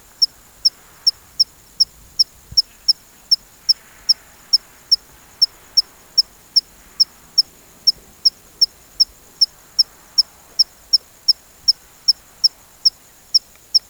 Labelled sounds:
Acheta rufopictus
- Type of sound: calling song
- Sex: male
- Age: adult
- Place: Socotra, Hadiboh, Yemen
- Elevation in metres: 20
- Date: 2010-10-27 21:59
- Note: RecRF10104